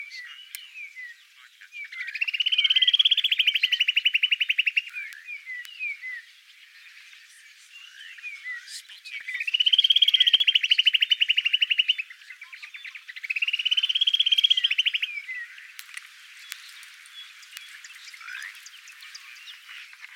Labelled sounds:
Banded Parisoma (Curruca boehmi)
- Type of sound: song
- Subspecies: boehmi
- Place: Sungate, Longido, Mkoa wa Arusha, Tanzania
- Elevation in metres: 1400
- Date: 2024-04-02 11:00